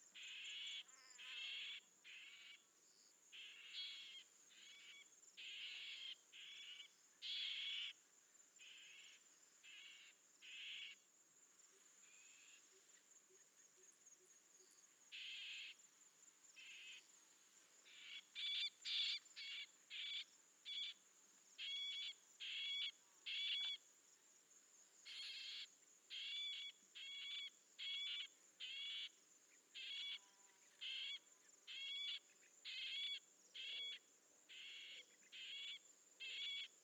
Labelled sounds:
Chinese Grassbird (Graminicola striatus)
- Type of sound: call